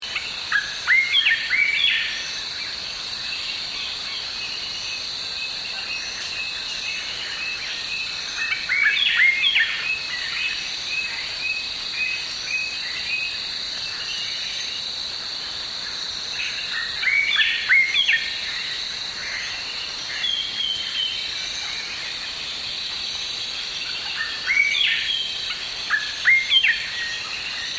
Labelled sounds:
Yellow-throated Greenbul (Arizelocichla chlorigula)
- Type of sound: song
- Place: Ndundulu, Udzungwa Mts, Iringa Region, Tanzania
- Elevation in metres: 1880
- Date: 2007-03-15 06:50
- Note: Two birds answering each other. In the background - half way through - possible Udz forest partridge - but will upload this species at a later point. Starling also head ('redwing' group)